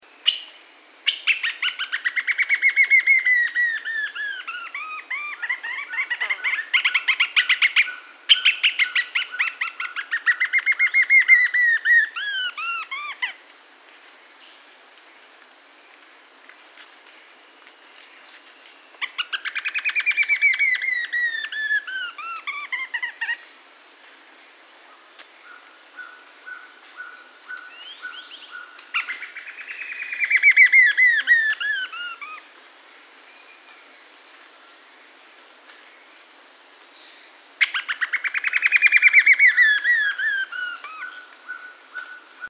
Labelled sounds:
Amazonian Barred Woodcreeper (Dendrocolaptes certhia)
- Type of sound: call
- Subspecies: concolor
- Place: Cristalino Jungle Lodge, MT, Brazil
- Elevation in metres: 250
- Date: 2009-10-17 10:40
- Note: multiple call types from a bird at a small antswarm